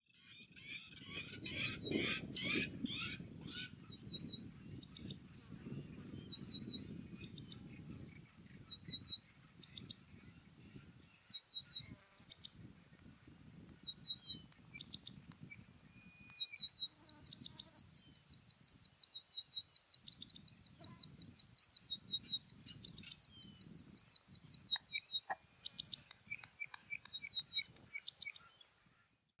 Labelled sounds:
Cloud Cisticola (Cisticola textrix)
- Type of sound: flight call
- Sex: male
- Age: adult
- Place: JB Marks Local Municipality (near Buffelsvallei), Southern DC, North West, South Africa
- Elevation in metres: 1400
- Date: 2022-01-02 07:30
- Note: Caling while circling in the air and dispaying